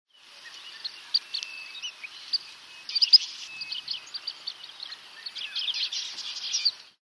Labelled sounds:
Little Bee-eater (Merops pusillus)
- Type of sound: call
- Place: Mkhuze Game Reserve, Kwazulu-Natal, South Africa
- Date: 2014-11-03 14:00